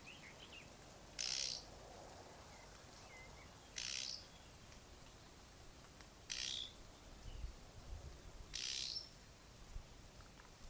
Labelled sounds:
Blyth's Reed Warbler (Acrocephalus dumetorum)
- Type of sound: alarm call